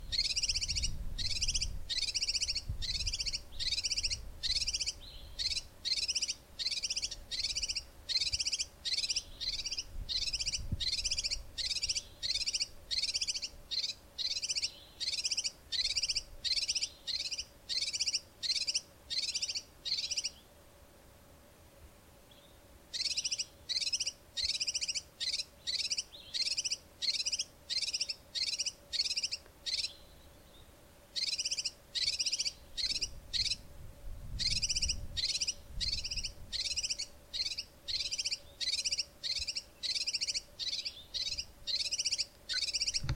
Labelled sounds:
Collared Sunbird (Hedydipna collaris)
- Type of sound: song
- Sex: male
- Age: adult
- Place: Ndlambe Local Municipality (near Emabaleni), Western District, Eastern Cape, South Africa
- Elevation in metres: 170
- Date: 2021-07-24 10:00
- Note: Male bird responding to brief playback from a fellow birder from the top of a bush in the early morning in mid winter